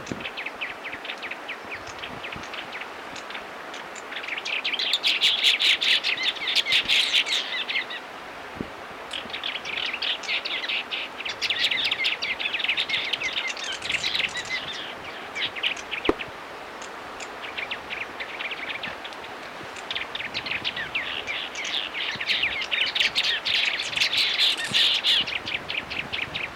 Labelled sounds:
Green-capped Eremomela (Eremomela scotops)
- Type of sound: duet, song
- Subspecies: pulchra
- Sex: female, male
- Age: adult
- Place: Bibala, Bibala, Namibe Province, Angola
- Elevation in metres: 2100
- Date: 2018-05-12 11:00
- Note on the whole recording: It appeared to be an aggresive encounter between five individuals